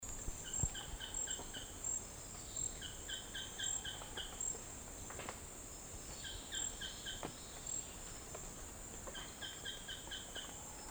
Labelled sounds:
Western Woodhaunter (Automolus virgatus)
- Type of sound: song
- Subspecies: assimilis
- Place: 9.5km NW Pedro Vicente Maldonado, Pichincha, Ecuador
- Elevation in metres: 410
- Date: 1997-07-18 09:45
- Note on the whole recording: Response to playback. Unseen, but low to ground